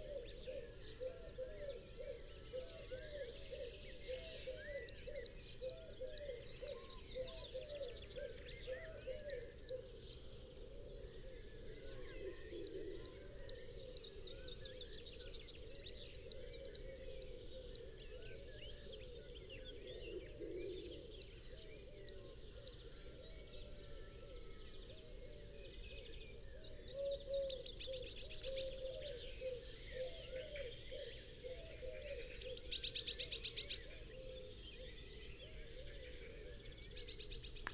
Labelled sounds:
Eurasian Blue Tit (Cyanistes caeruleus)
- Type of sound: call